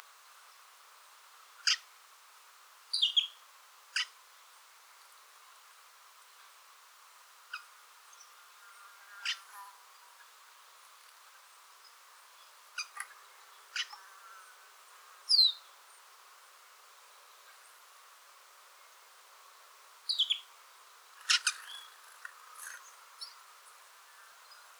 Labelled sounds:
Yellow-bellied Siskin (Spinus xanthogastrus)
- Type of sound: call, subsong
- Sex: male
- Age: adult
- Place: Chuspipata, La Paz, Bolivia
- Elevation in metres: 3000
- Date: 2023-12-18 07:29
- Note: with -12dB noise suppression